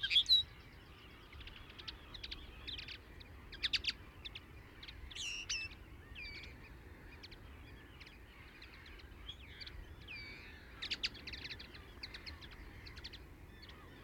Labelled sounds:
Common Linnet (Linaria cannabina)